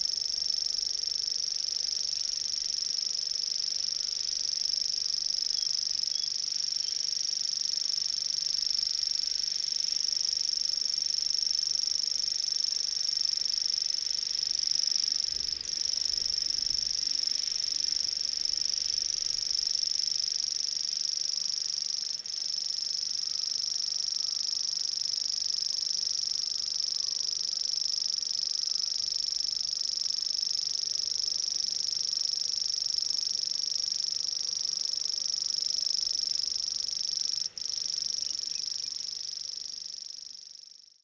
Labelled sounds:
Common Grasshopper Warbler (Locustella naevia)
- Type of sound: song